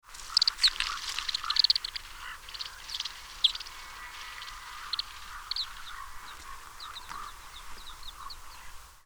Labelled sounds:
Lapland Longspur (Calcarius lapponicus)
- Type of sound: alarm call, flight call
- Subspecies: lapponicus
- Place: Gmina Dąbrówka (near Dąbrówka), wołomiński, mazowieckie, Poland
- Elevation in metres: 90
- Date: 2017-02-02 15:00
- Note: Wintering flock of nine birds PS. Recording was possible because kindness Mrs Ewa Szczepankiewicz